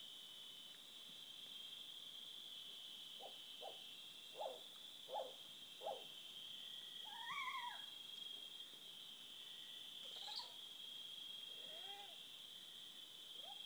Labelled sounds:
Mottled Owl (Strix virgata)
- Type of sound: call